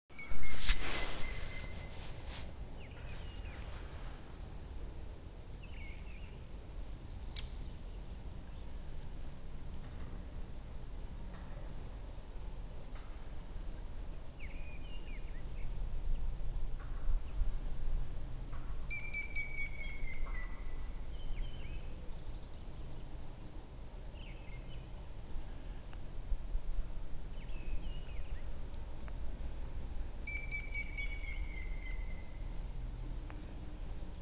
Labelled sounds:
Grey-headed Woodpecker (Picus canus)
- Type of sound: song
- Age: adult
- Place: Lindesberg Municipality, Örebro County, Sweden
- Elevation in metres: 110
- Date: 2024-03-28 10:00